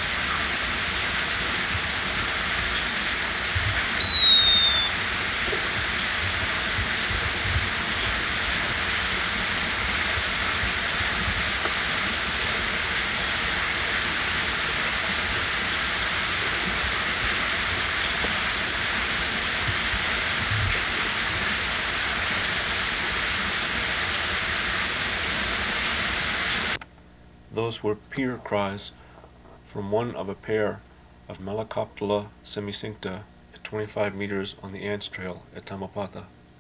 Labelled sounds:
Semicollared Puffbird (Malacoptila semicincta)
- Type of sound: call